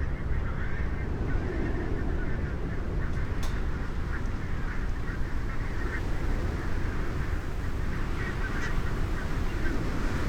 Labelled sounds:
Barnacle Goose (Branta leucopsis)